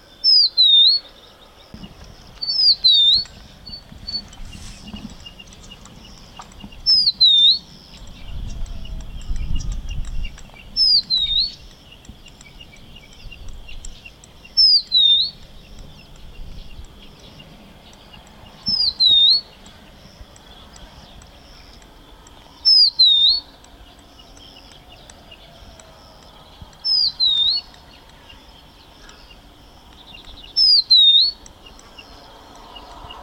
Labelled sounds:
Rufous-naped Lark (Mirafra africana)
- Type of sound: call